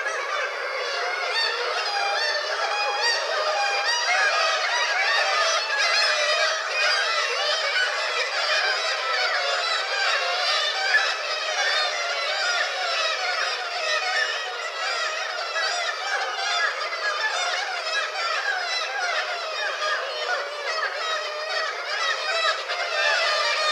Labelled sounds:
Black-legged Kittiwake (Rissa tridactyla)